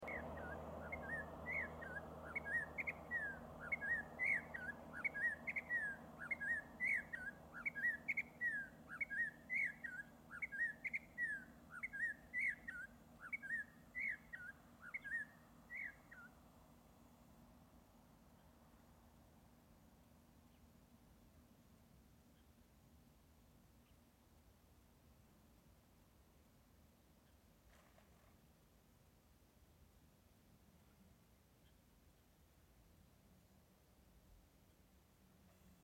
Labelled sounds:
Yellow-tailed Oriole (Icterus mesomelas)
- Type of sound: song
- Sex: male
- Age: adult
- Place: Sisal, Hunucmá, Yucatán, Mexico
- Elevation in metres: 0
- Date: 2021-11-07 08:30
- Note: Micrófono MA1Len MOB y grabado con móvil